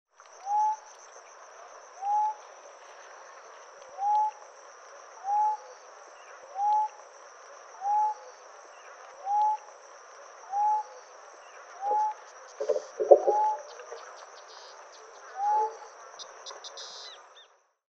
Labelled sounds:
Red-chested Flufftail (Sarothrura rufa)
- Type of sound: song
- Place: Lake Mweru around Chabilikila, Luapula province, Zambia
- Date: 2016-09-18 08:00